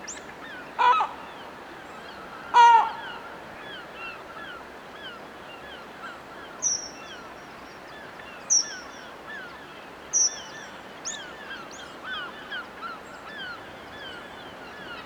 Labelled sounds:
European Herring Gull (Larus argentatus)
- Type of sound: nocturnal flight call